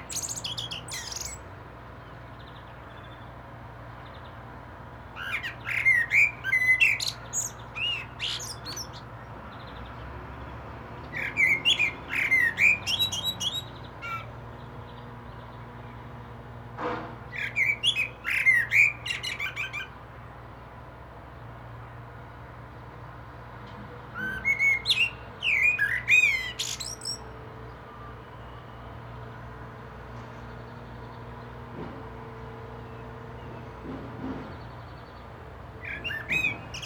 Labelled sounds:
Common Blackbird (Turdus merula)
- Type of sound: song